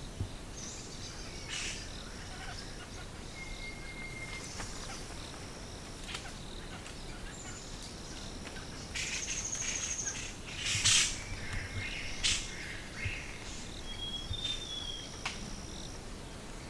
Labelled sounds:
Yellow-billed Nuthatch (Sitta solangiae)
- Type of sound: call